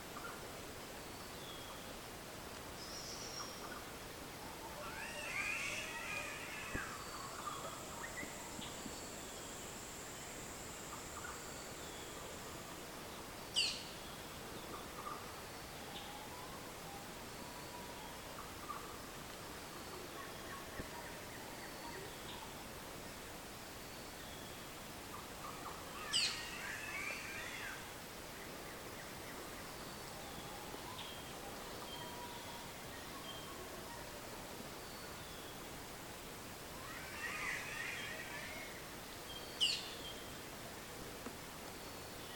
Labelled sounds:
Black-eared Catbird (Ailuroedus melanotis)
- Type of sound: call